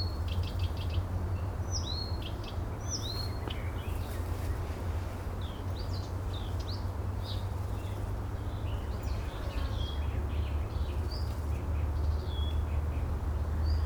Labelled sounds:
Blyth's Reed Warbler (Acrocephalus dumetorum)
- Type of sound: song